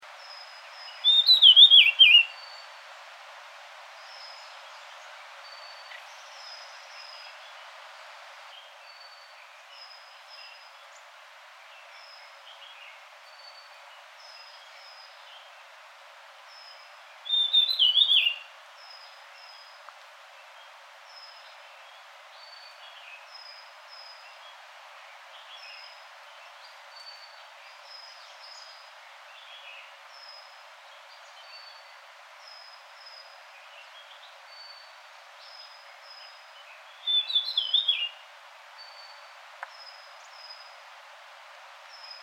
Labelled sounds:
Dusky Fulvetta (Schoeniparus brunneus)
- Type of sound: song
- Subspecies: superciliaris
- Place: Ehuangzhang, Yangxi County, Yangjiang, Guangdong Sheng, China
- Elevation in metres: 460
- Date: 2016-03-02 08:30